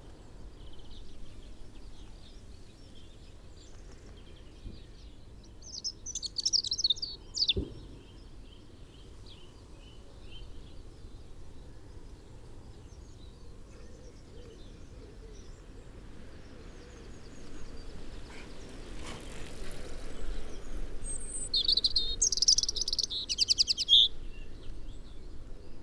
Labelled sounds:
European Robin (Erithacus rubecula)